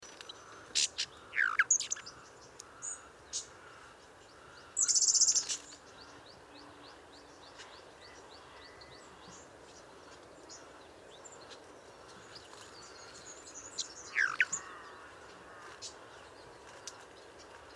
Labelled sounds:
Brown Thornbill (Acanthiza pusilla)
- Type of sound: call
- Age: adult
- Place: Bakers Beach, Tasmania, Australia
- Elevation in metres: 10
- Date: 2020-06-29 10:00
- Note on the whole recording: 2-3 Brown Thornbills in a small coastal wattle